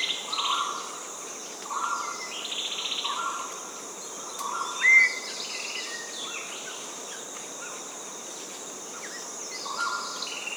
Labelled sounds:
White-cheeked Laughingthrush (Pterorhinus vassali)
- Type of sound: call